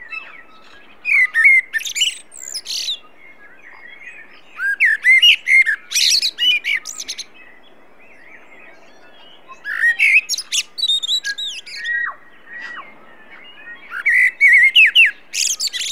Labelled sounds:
Common Blackbird (Turdus merula)
- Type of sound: song